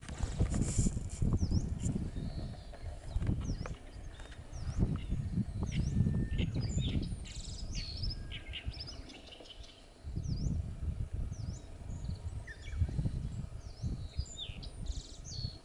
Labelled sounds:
Yellow-browed Warbler (Phylloscopus inornatus)
- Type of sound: call
- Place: Hegurajima, Wajima, Ishikawa, Japan
- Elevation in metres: 10
- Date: 2018-05-21 13:06
- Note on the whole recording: approximate timestamps from 0:01 Yellow-browed Warbler from 0:06 Japanese Bush Warbler from 0:05 Oriental Reed Warbler from: 0:06 Black-faced Bunting from: 0:45 Japanese White-eye